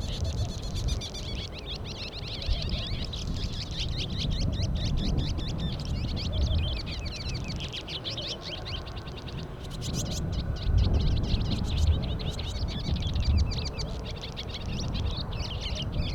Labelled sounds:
Ethiopian Swallow (Hirundo aethiopica)